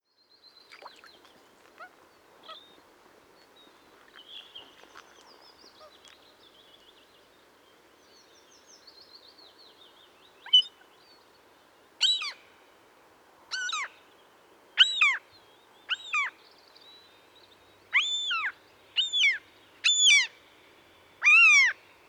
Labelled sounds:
Common Gull (Larus canus)
- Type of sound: alarm call, call
- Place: Ulsváhke, Hamarøy, Nordland, Norway
- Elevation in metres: 220
- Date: 2021-06-08 16:40
- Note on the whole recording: After a little break on a rock, it woke up again, remembered the swans were still there and started the harassments again